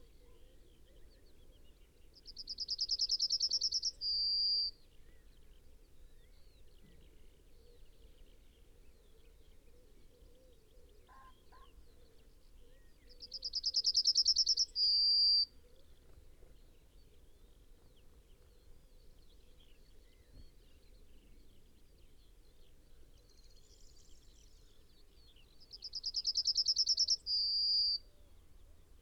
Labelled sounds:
Yellowhammer (Emberiza citrinella)
- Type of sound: song
- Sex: male
- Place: Ryedale District (near Helperthorpe), North Yorkshire, England, United Kingdom
- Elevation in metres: 90
- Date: 2015-05-25 05:32